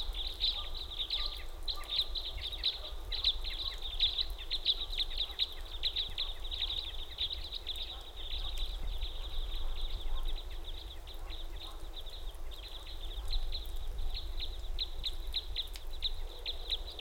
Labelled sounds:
Red Crossbill (Loxia curvirostra)